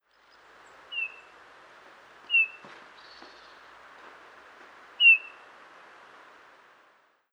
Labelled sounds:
Eurasian Bullfinch (Pyrrhula pyrrhula)
- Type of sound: call
- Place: Tartu, Tartu City, Tartu maakond, Estonia
- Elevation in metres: 70
- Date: 2021-01-07 08:30
- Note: Non-harmonic call. HPF, NR